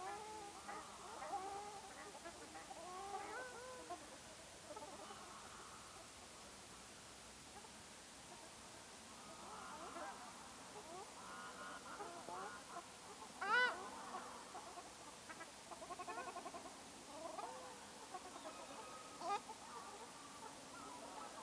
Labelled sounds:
Ruddy Shelduck (Tadorna ferruginea)
- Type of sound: call